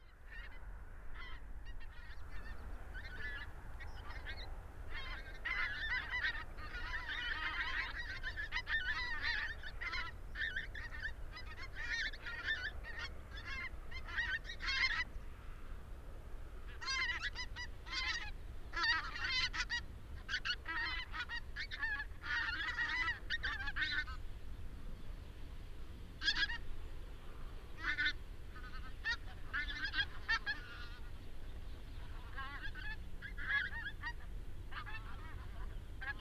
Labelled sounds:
Pink-footed Goose (Anser brachyrhynchus)
- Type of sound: call, flight call
- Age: adult
- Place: Ryedale District, (near West Lutton), North Yorkshire, England, United Kingdom
- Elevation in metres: 90
- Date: 2019-11-25 07:04
- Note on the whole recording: Pink-footed geese ... parabolic ... not filtered ... background noise